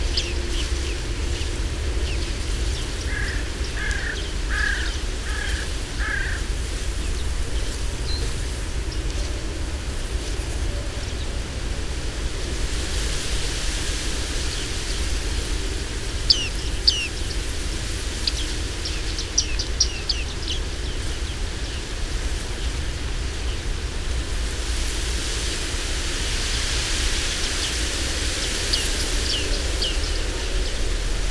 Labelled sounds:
Bearded Reedling (Panurus biarmicus)
- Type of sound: call